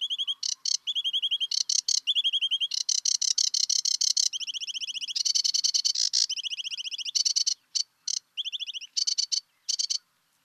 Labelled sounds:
Sedge Warbler (Acrocephalus schoenobaenus)
- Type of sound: song